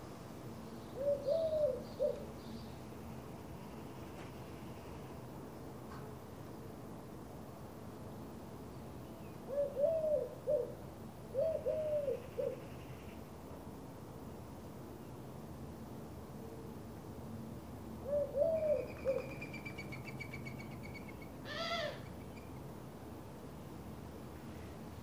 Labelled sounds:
Eurasian Collared Dove (Streptopelia decaocto)
- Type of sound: song